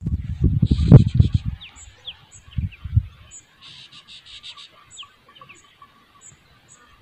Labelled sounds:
African Grey Flycatcher (Melaenornis microrhynchus)
- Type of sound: call
- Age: adult
- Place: Oldonyosambu, Arusha, Tanzania
- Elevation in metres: 1800
- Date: 2020-12-17 11:22